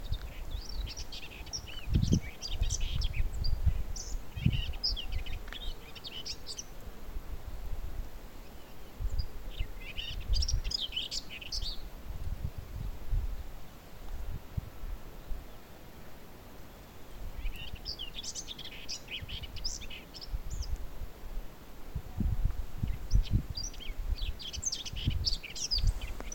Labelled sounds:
Common Whitethroat (Curruca communis)
- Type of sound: song
- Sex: male
- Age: adult
- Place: Toro, Provincia di Campobasso, Molise, Italy
- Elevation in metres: 500
- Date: 2023-04-11 11:00